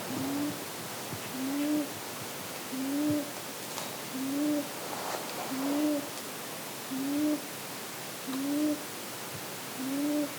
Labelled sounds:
Lemon Dove (Columba larvata)
- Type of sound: call